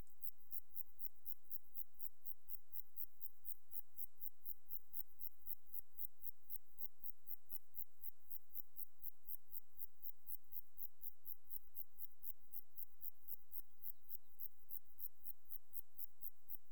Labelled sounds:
Basque Bush-cricket (Zeuneriana abbreviata)
- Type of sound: calling song
- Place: (Pyrénées Atlantiques) Gan, France
- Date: 2020-08-08 10:57